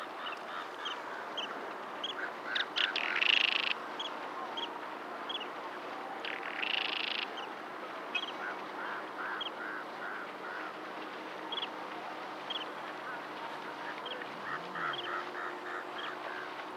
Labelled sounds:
Greater Sand Plover (Charadrius leschenaultii)
- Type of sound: call
- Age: adult
- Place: Dahab, South Sinai Governorate, Lagoon and surrounding wasteland, Egypt
- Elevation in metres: 10
- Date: 2024-03-02 15:20
- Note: Regarding behaviour a somewhat agressive call